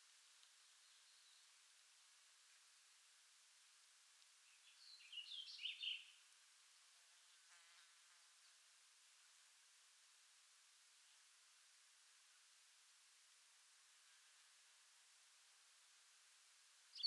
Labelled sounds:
Audubon's Warbler (Setophaga auduboni)
- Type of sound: song